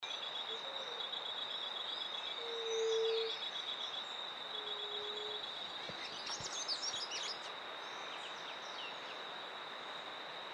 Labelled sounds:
Golden-chevroned Tanager (Thraupis ornata)
- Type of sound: call, song
- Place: Taquaril - Petrópolis - RJ, Brazil
- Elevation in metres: 1000
- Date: 2009-03-21 06:50